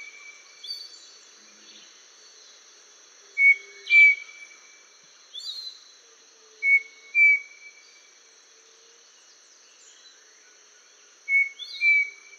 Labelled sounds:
Striped Cuckoo (Tapera naevia)
- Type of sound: song